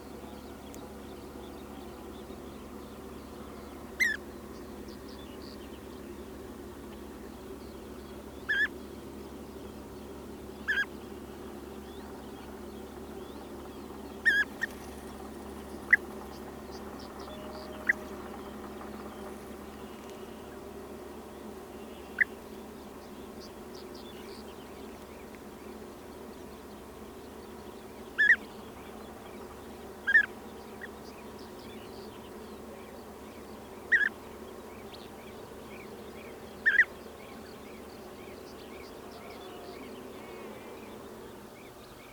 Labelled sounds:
European Bee-eater (Merops apiaster)
- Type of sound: call